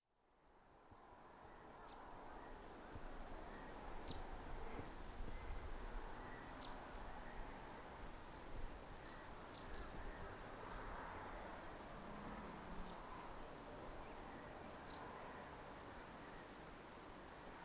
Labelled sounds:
Tickell's Leaf Warbler (Phylloscopus affinis)
- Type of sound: call
- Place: Wolong-Balangshan Rd, tunnel area, Sichuan, China
- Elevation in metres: 3500
- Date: 2015-05-27 13:00
- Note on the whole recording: One calling from low vegetation very close to side track skirting tunnel edge